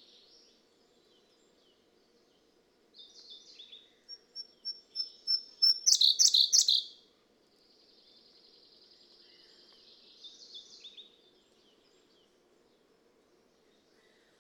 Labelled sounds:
Indian Blue Robin (Larvivora brunnea)
- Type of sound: song